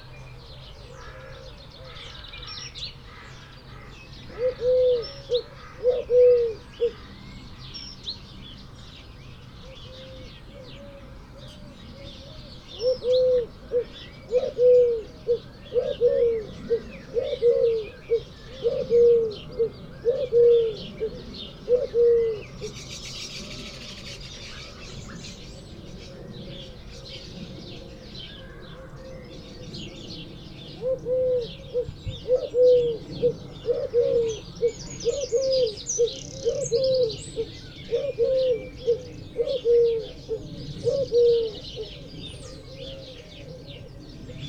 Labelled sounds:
Eurasian Collared Dove (Streptopelia decaocto)